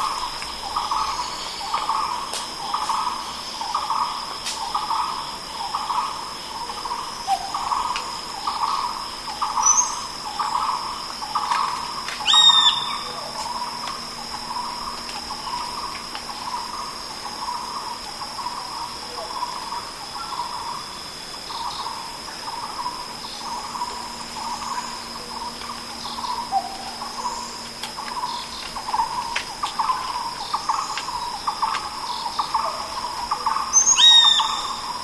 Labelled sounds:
Lesser Yellownape (Picus chlorolophus)
- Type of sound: call
- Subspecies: rodgeri
- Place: Fraser's Hill, Pahang, Malaysia
- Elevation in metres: 1200
- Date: 2013-09-12 16:30